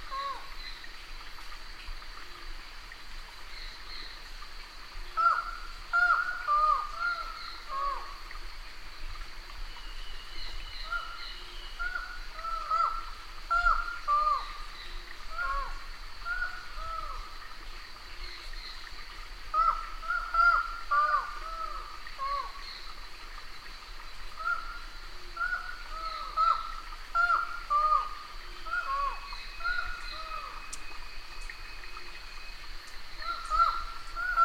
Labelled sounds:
Buckley's Forest Falcon (Micrastur buckleyi)